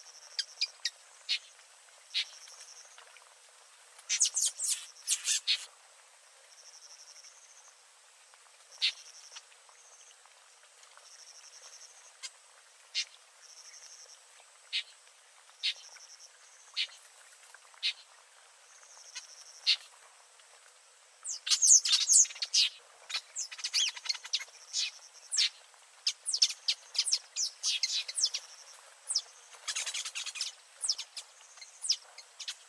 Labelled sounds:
Black-headed Weaver (Ploceus melanocephalus)